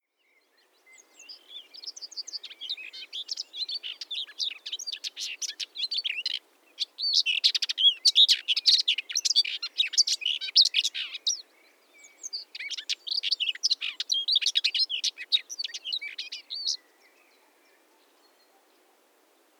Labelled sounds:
Common Whitethroat (Curruca communis)
- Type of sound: song
- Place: Tychy Mąkołowiec Kolibrów (near Tychy), Tychy, śląskie, Poland
- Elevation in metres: 260
- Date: 2020-05-05 19:18
- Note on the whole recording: A meadow near the forest, high pass filter 300 Hz 48 dB, ZOOM H1n